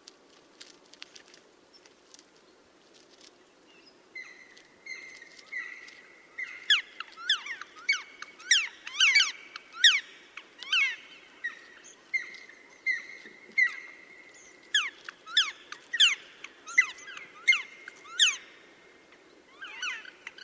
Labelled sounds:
Black Woodpecker (Dryocopus martius)
- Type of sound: call